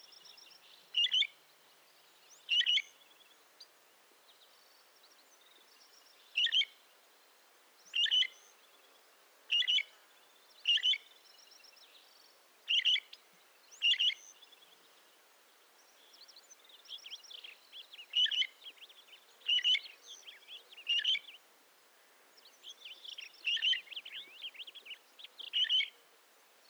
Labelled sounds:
Loggerhead Shrike (Lanius ludovicianus)